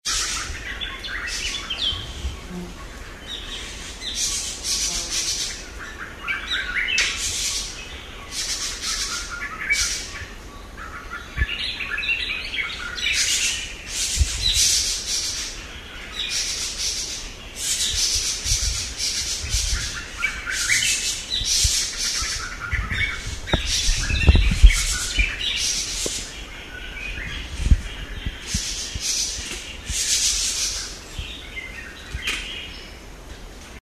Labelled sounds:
Common Square-tailed Drongo (Dicrurus ludwigii)
- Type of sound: alarm call
- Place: Kinjila, Angola
- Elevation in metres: 1100
- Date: 2019-09-25 07:00